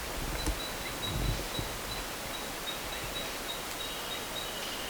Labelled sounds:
Sharpe's Akalat (Sheppardia sharpei)
- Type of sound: call
- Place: Suni camp surroundings, daily trips, Chita Forest, southern Udzungwa Scarp, Tanzania
- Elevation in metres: 1550
- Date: 2019-07-13 10:54